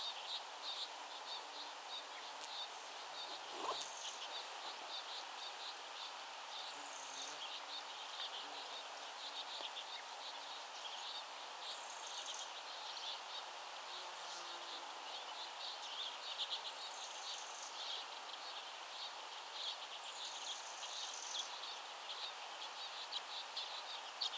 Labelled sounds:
Eurasian Wren (Troglodytes troglodytes)
- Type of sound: alarm call